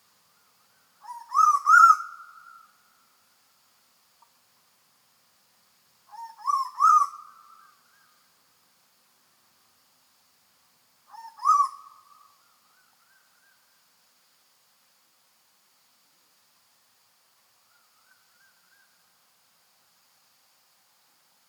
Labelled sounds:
Pacific Koel (Eudynamys orientalis)